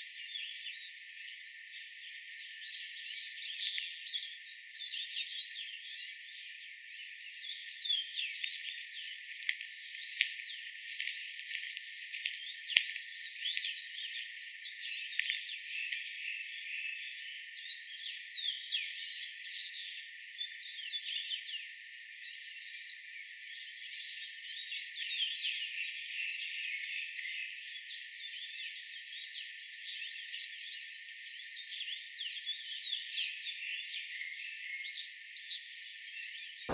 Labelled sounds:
Common Swift (Apus apus)
- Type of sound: flight call